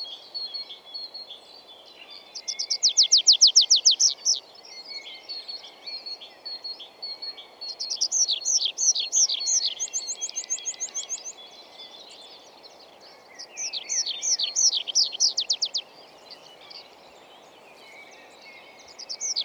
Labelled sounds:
Tree Pipit (Anthus trivialis)
- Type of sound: song